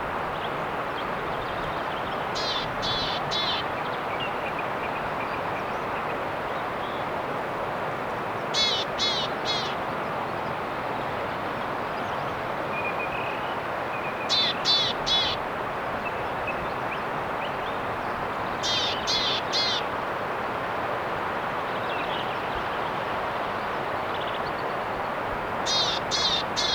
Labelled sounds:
Willow Tit (Poecile montanus)
- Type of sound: call